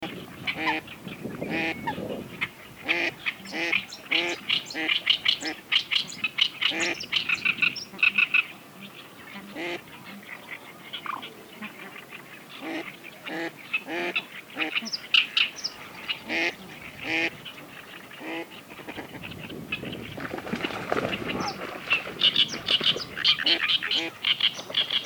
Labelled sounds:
Eastern Spot-billed Duck (Anas zonorhyncha)
- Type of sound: call
- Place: Elsen Tasarkhai wetland, Tariat, Arkhangai, Mongolia
- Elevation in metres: 2100
- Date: 2017-06-02 11:34